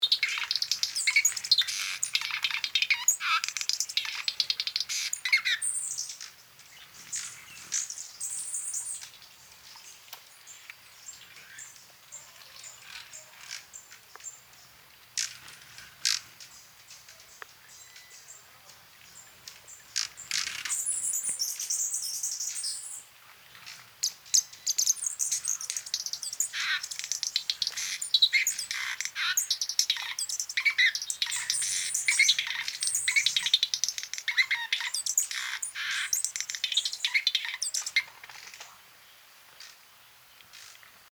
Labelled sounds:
Sparkling Violetear (Colibri coruscans)
- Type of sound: song
- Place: RNA El Dorado, Sierra de Santa Marta, Magdalena, Colombia
- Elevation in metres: 2000
- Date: 2019-10-21 14:00
- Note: About 2m away in cloud forest near hummingbird feeders